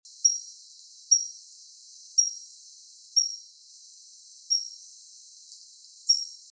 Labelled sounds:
Pale-legged Leaf Warbler (Phylloscopus tenellipes)
- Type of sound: call
- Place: Khao Din Sor, Chumphon province, Thailand
- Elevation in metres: 200
- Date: 2016-09-29 18:00